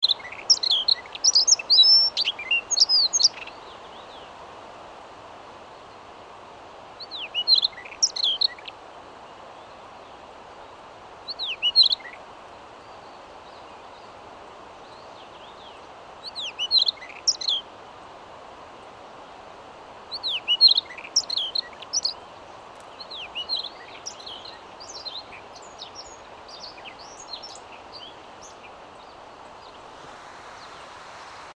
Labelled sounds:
Siberian Rubythroat (Calliope calliope)
- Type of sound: song
- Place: Kabansky District, Buryatiya Republits, Russian Federation
- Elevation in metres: 900
- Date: 2019-07-06 06:00